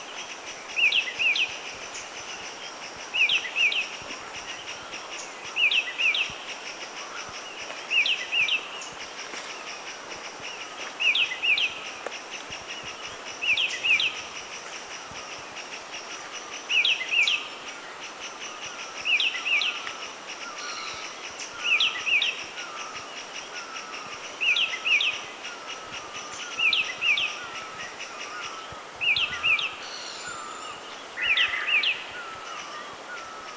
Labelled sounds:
Brown Bullfinch (Pyrrhula nipalensis)
- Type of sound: song
- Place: Lama Camp, India
- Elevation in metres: 2300
- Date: 2017-03-02 06:30
- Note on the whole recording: Two birds in treetops, along the road on north slope at km 12 marker, below the camp